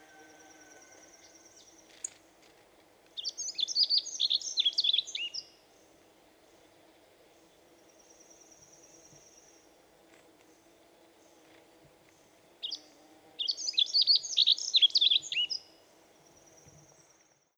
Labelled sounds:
Yellow-throated Bunting (Emberiza elegans)